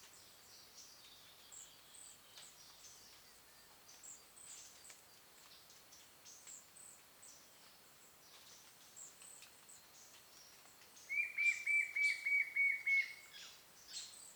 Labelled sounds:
White-shouldered Fire-eye (Pyriglena leucoptera)